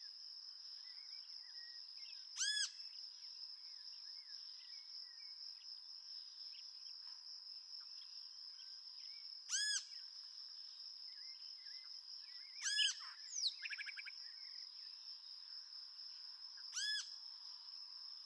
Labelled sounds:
Great Kiskadee (Pitangus sulphuratus)
- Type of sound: call